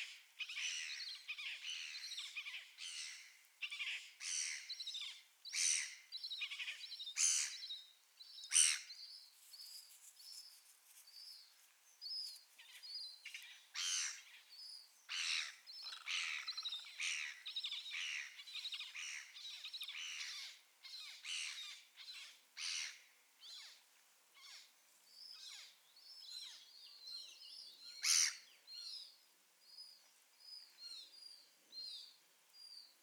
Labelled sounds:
Black-headed Gull (Chroicocephalus ridibundus)
- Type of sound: call